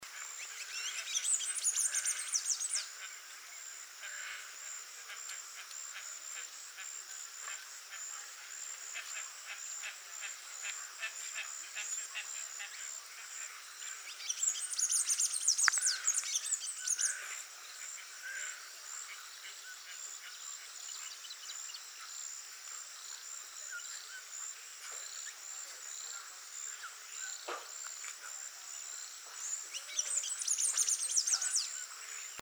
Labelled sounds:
Palm Tanager (Thraupis palmarum)
- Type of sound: song
- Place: Sacha Lodge, Sucumbios, Ecuador
- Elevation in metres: 250
- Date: 2009-02-21 12:00
- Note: Natural song from unseen bird (ID not confirmed, could be T. episcopus) in small palms at the margin of the cocha by the dock